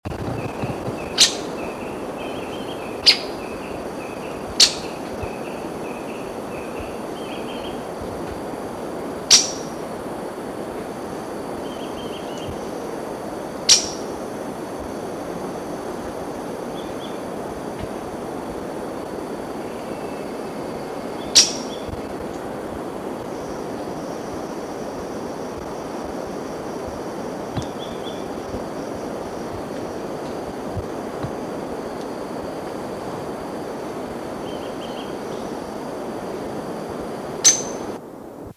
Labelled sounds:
Chestnut-crowned Gnateater (Conopophaga castaneiceps)
- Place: PNN Picachos, río Pato cuenca alta, Colombia
- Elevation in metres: 1300
- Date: 1997-11-01